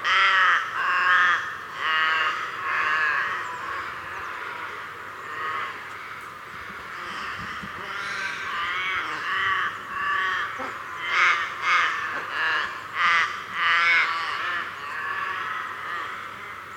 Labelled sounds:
Forest Raven (Corvus tasmanicus)
- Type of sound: call